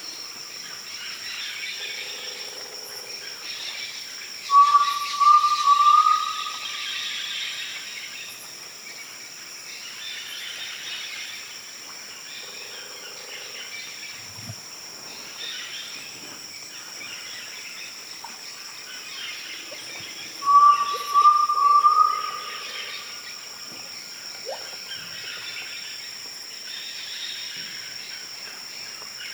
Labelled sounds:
Undulated Tinamou (Crypturellus undulatus)
- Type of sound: song